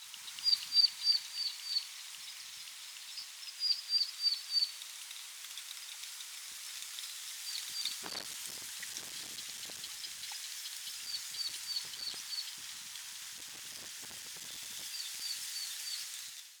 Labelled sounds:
River Prinia (Prinia fluviatilis)
- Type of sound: song
- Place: Bango, Saint-Louis, Senegal
- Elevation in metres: 0
- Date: 2014-05-11 11:30
- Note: Single bird singing in tall reeds; windy conditions partially filtered out